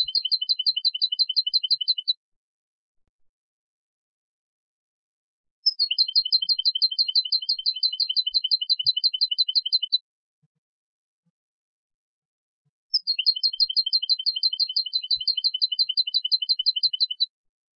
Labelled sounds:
European Goldfinch (Carduelis carduelis)
- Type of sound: song